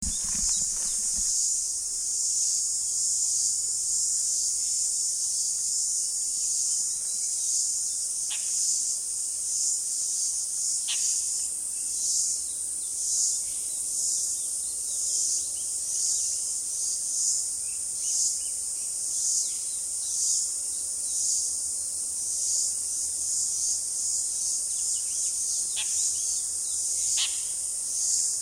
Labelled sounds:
Oriental Dollarbird (Eurystomus orientalis)
- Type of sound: call
- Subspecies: pacificus
- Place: Indonesia Bipolo, Timor Barat, Indonesia
- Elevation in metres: 10
- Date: 2011-12-03 12:00